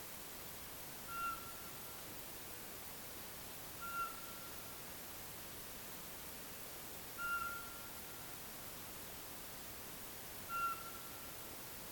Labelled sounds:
Eurasian Pygmy Owl (Glaucidium passerinum)
- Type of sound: song